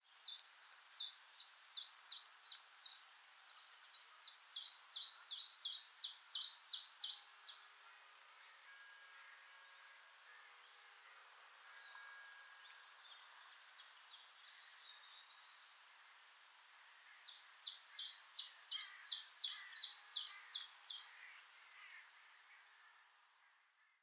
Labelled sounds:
Common Chiffchaff (Phylloscopus collybita)
- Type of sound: song
- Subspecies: collybita
- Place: Mechels Broek, Mechelen, Antwerpen, Belgium
- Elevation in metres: 0
- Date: 2019-09-22 10:00